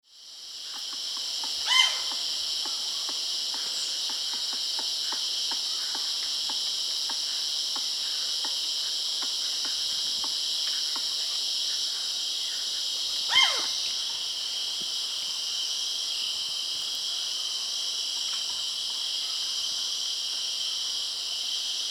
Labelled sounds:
Guianan Cock-of-the-rock (Rupicola rupicola)
- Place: Ouanary, piste abattis, French Guiana
- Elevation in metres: 30
- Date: 2010-03-10